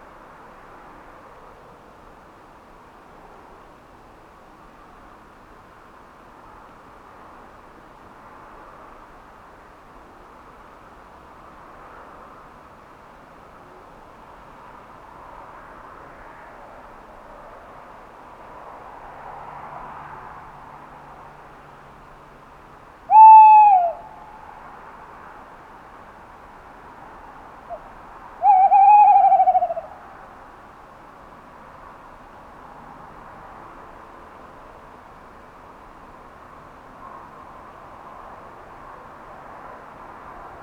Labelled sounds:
Tawny Owl (Strix aluco)
- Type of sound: song